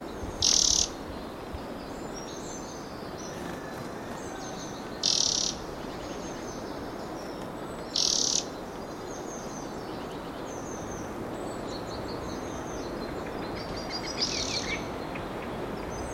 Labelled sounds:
Great Tit (Parus major)
- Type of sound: call
- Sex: male
- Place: Holy Vale, St Mary's, Isles of Scilly, England, United Kingdom
- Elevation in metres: 10
- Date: 2013-02-27 12:20
- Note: Same bird as XC123037: It was flitting around on bare branches about 1 m above my head. This odd rattle call is rather similar to that made by Eurasian Wren, but faster and lower in pitch, with 17-18 notes in c. 0.45 sec. The delivery reminded me a little of the rattle call of Taiga Flycatcher. I have seen and heard this bird previously in the same location, but only managed to record it (so far) on this occasion